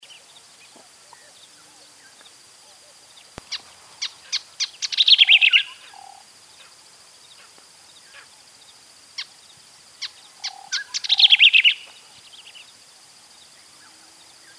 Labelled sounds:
Boran Cisticola (Cisticola bodessa)
- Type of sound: song
- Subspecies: bodessa
- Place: Negele on road to Liben Plains, Ruspoli Turaco Site, Ethiopia
- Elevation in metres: 1600
- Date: 2011-11-10 07:33